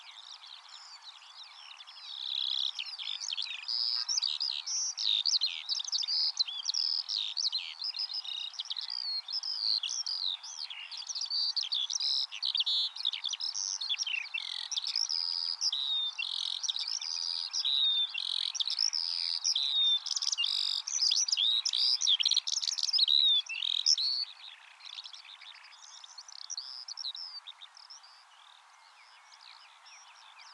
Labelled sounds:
Eurasian Skylark (Alauda arvensis)
- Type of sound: song
- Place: Réserve du GONm (near Saint-Sylvain), Calvados, Normandy, France
- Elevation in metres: 60
- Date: 2024-04-12 09:17